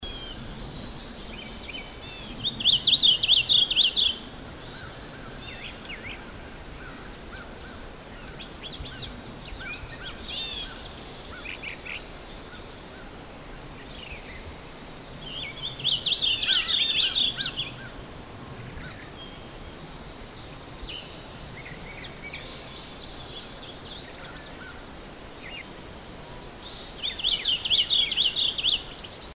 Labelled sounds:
Blue Grosbeak (Passerina caerulea)
- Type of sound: song
- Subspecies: caerulea
- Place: Seven Islands Wildlife Refuge, Knoxville, Tennessee, United States
- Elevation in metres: 150
- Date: 2011-05-01